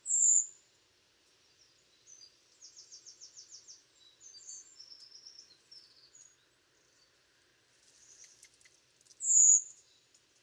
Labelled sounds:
Redwing (Turdus iliacus)